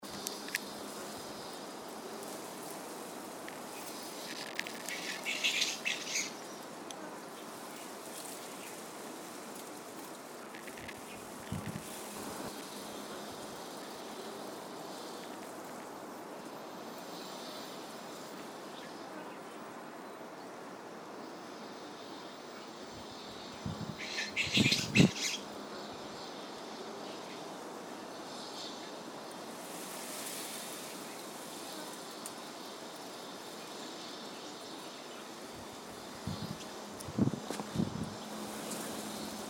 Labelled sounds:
Cape Sugarbird (Promerops cafer)
- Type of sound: call
- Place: Cape Town, Cape Town, Western Cape, South Africa
- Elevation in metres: 40
- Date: 2019-11-18 09:30
- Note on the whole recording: There were two of them arguing from different locations. But I recorded one bird only